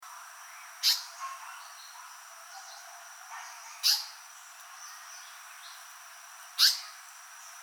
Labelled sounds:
Indian Paradise Flycatcher (Terpsiphone paradisi)
- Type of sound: call
- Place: Aldona, North Goa, Goa, India
- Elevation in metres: 0
- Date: 2013-11-12 08:59